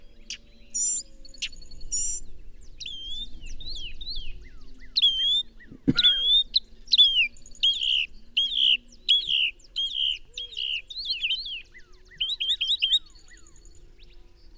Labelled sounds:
Northern Mockingbird (Mimus polyglottos)
- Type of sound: song
- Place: General Bravo, Nuevo León, Mexico
- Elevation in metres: 260
- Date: 2017-07-21 07:00